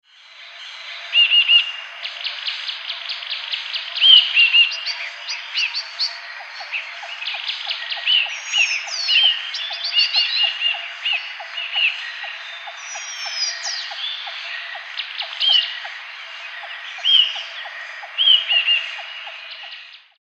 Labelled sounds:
Green Iora (Aegithina viridissima)
- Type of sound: call
- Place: Bala, Thailand
- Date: 2003-07-23